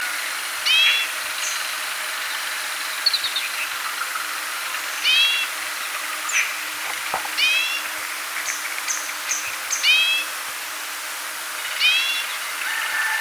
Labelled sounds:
Grey-capped Greenfinch (Chloris sinica)
- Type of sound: call
- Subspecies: sinica
- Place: Hainan Sheng, China
- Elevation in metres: 0
- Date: 2018-12-05 11:00
- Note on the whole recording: 4 birds sitting high up in a pine tree, call consisting of trill and more audible nasal call